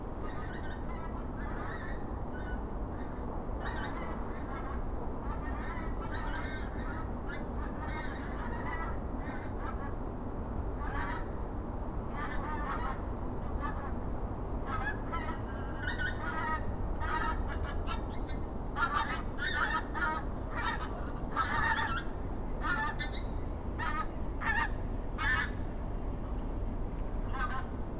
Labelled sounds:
Pink-footed Goose (Anser brachyrhynchus)
- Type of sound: nocturnal flight call
- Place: Great Britain (near Huddersfield), West Yorkshire, England, United Kingdom
- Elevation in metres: 150
- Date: 2023-01-21 22:24
- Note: I believe that this species is likely to be Pink-footed Goose however I would prefer someone with more expertise with nocturnal goose calls to confirm this if possible